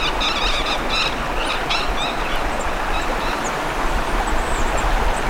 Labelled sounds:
Fuertes's Parrot (Hapalopsittaca fuertesi)
- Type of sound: call
- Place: Santa Rosa de Cabal, Risaralda, Colombia
- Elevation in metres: 2100
- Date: 2016-02-01 08:00